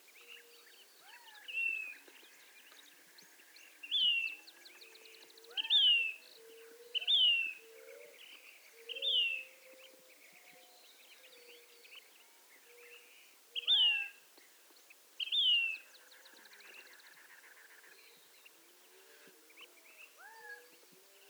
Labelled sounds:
Say's Phoebe (Sayornis saya)
- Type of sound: song